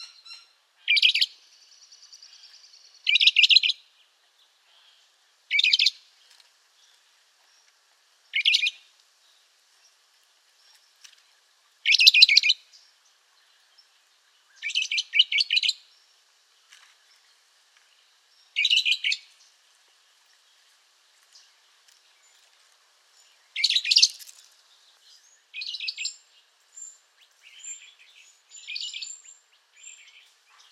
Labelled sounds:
Crissal Thrasher (Toxostoma crissale)
- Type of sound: call